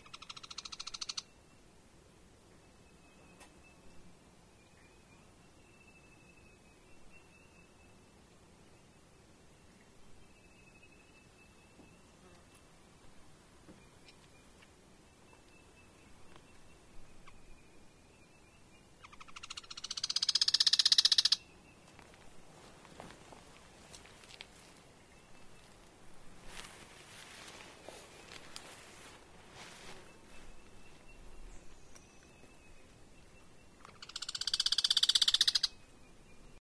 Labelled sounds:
Flammulated Treehunter (Thripadectes flammulatus)
- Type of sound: song